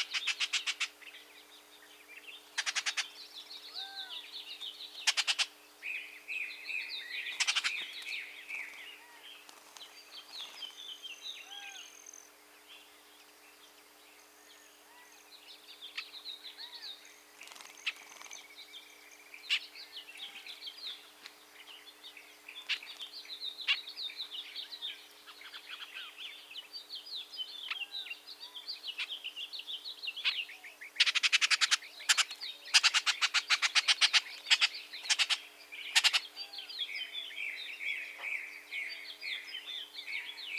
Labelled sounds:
Bullock's Oriole (Icterus bullockii)